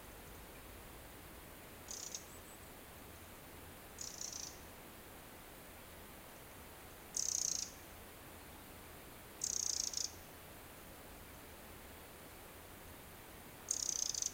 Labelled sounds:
Eurasian Wren (Troglodytes troglodytes)
- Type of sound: alarm call
- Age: adult
- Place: Dubrava, Brescki rajon, Brest Region, Belarus
- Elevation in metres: 160
- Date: 2021-09-12 08:45